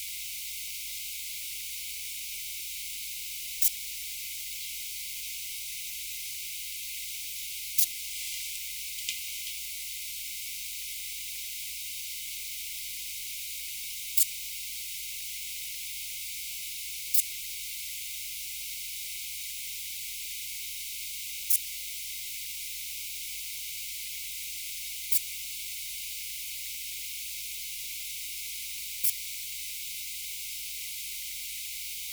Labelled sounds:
Maquis Bush-cricket (Rhacocleis silvestrii)
- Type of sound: calling song